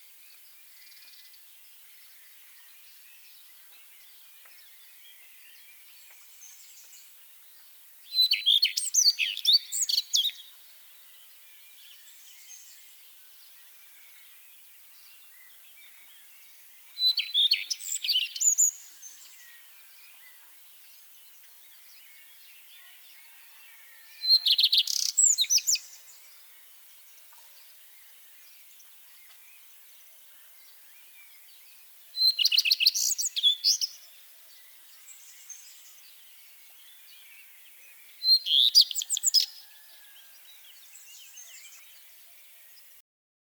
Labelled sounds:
Common Redstart (Phoenicurus phoenicurus)
- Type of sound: song